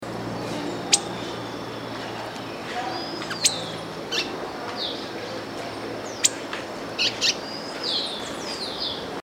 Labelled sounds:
Spot-crowned Euphonia (Euphonia imitans)
- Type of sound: call
- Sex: female
- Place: Wilson Botanical Garden, Las Cruces, Puntaneras, Costa Rica
- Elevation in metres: 1200
- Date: 2019-07-26 07:00